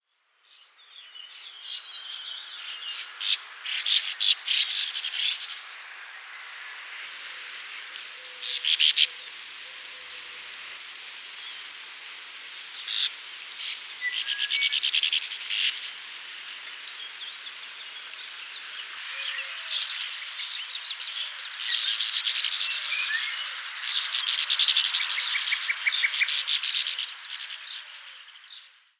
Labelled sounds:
Sand Martin (Riparia riparia)
- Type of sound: flight call
- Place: Palude di Pellegrina, Verona, Veneto, Italy
- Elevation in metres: 20
- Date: 2013-05-05 07:00